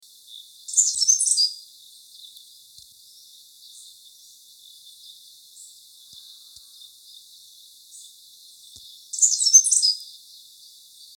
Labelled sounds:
Sooty Grassquit (Asemospiza fuliginosa)
- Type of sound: song
- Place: Serra de Baturité, Ceará, Brazil
- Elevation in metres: 690
- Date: 2007-01-18 08:45